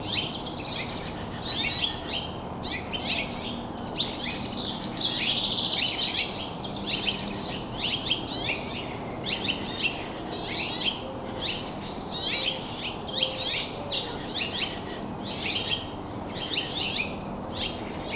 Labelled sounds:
House Finch (Haemorhous mexicanus)
- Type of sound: call
- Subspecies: frontalis
- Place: Wood Duck Lake, West Sacramento, Yolo County, California, United States
- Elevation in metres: 10
- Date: 2016-05-29 08:30